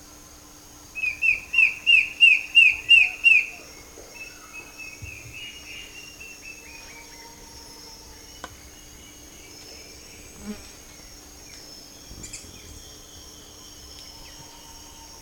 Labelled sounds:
Black-headed Antbird (Percnostola rufifrons)